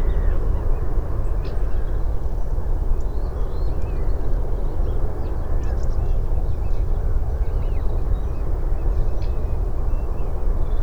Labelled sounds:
Great Spotted Woodpecker (Dendrocopos major)
- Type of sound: call
- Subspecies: major
- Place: Tacumshin Lake (East End), County Wexford, Ireland
- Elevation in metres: 0
- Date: 2024-01-06 08:00